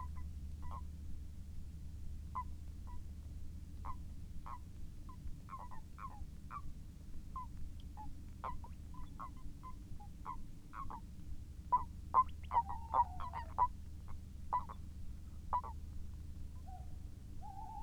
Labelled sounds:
Common Toad (Bufo bufo)
- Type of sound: advertisement call